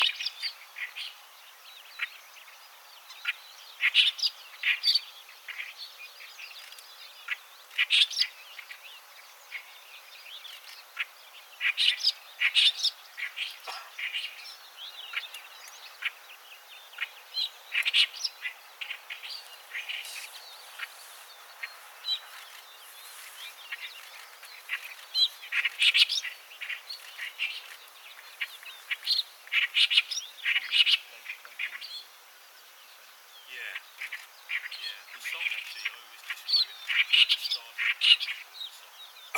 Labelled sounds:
Clamorous Reed Warbler (Acrocephalus stentoreus)
- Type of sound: song
- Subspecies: brunnescens
- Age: adult
- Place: Bazarchi, Qorovulbozor tumani, Buxoro Viloyati, Uzbekistan
- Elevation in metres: 260
- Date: 2023-05-11 08:00
- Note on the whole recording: Calls from single individual in bushes